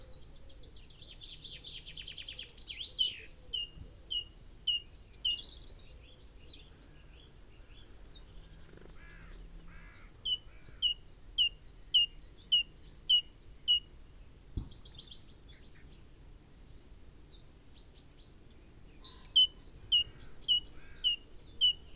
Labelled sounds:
Great Tit (Parus major)
- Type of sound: song
- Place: Ryedale District (near Helperthorpe), North Yorkshire, England, United Kingdom
- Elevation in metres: 80
- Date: 2014-03-23 06:58